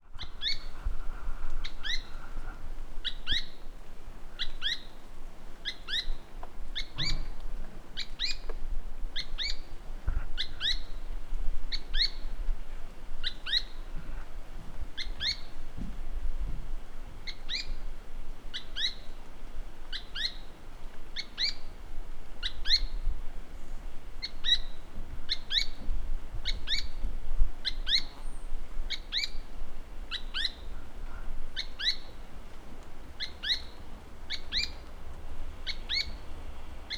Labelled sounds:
Azara's Spinetail (Synallaxis azarae)
- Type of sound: song
- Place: Napo: 'Cabañas San Isidro', 1-2 km SW Cosanga, Ecuador
- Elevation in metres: 2100
- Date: 2024-03-09 13:24